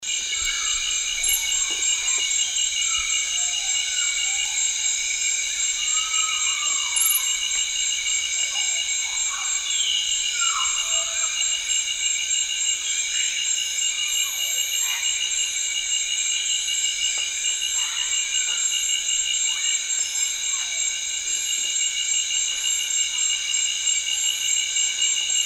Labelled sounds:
Grey Parrot (Psittacus erithacus)
- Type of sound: song
- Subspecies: erithacus
- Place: Campo Ma'an Reserve, Cameroon
- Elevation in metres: 100
- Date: 2012-03-25
- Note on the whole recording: Several birds settling down to roost for the night in thick primary forest